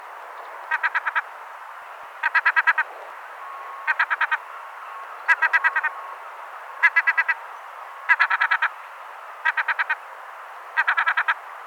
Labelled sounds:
European Herring Gull (Larus argentatus)
- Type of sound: alarm call, call
- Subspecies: argenteus
- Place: Howth Port (near Dublin), Fingal, County Dublin, Ireland
- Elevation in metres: 0
- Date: 2017-01-24 08:30